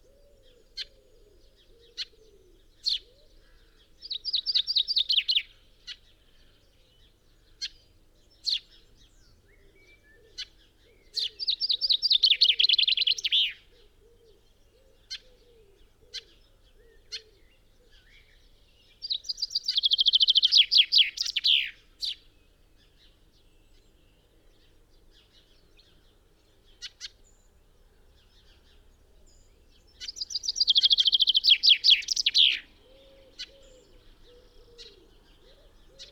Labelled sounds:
Common Chaffinch (Fringilla coelebs)
- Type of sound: song